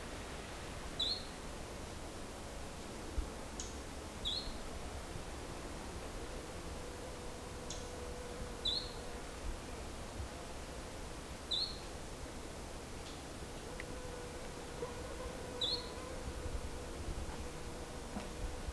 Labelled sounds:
Painted Manakin (Machaeropterus eckelberryi)
- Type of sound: song